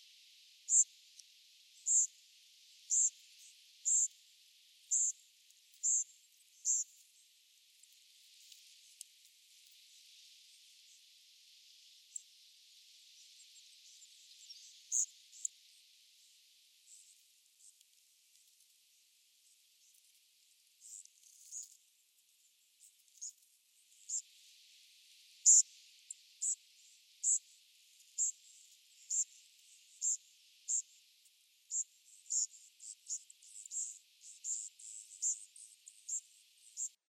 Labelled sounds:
Savannah Sparrow (Passerculus sandwichensis)
- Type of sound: call